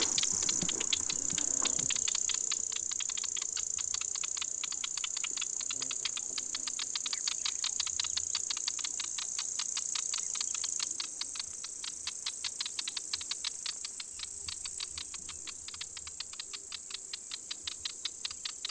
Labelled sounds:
Thick-billed Warbler (Arundinax aedon)
- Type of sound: alarm call
- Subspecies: rufescens
- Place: Muraviovka Park, Russian Federation
- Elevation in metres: 120
- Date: 2007-07-12 07:30
- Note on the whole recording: Wet meadow edge, dry, dense herbaceous veg, some trees. Normalised, 24dB LP 7kHz. Same bird as XC755636